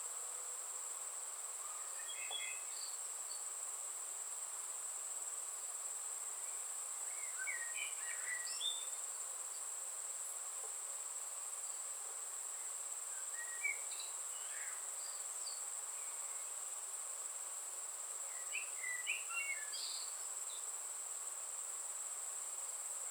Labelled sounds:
Common Blackbird (Turdus merula)